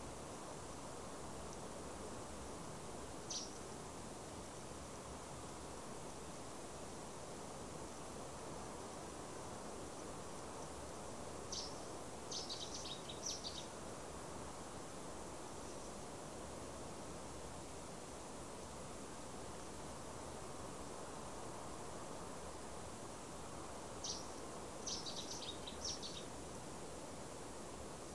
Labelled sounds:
Cetti's Warbler (Cettia cetti)
- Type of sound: song